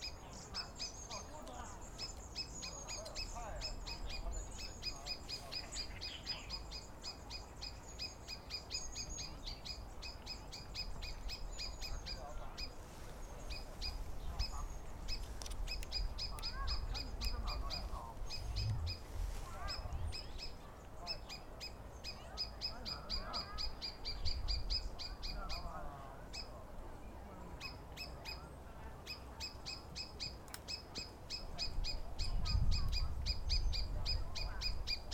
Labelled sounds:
Chinese Nuthatch (Sitta villosa)
- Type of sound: alarm call